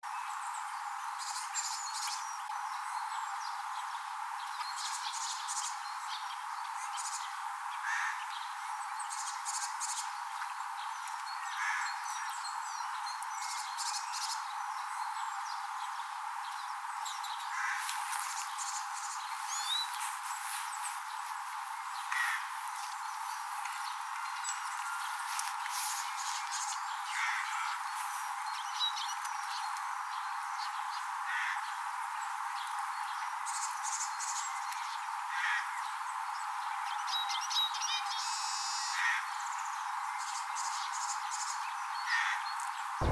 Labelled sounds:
Eurasian Blue Tit (Cyanistes caeruleus)
- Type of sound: call
- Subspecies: orientalis
- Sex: male
- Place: Cheboksary, gorod Cheboksary, Республика Чувашская - Чувашия, Russian Federation
- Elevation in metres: 190
- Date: 2014-03-24 12:30
- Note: shooing Great tits from her nesting site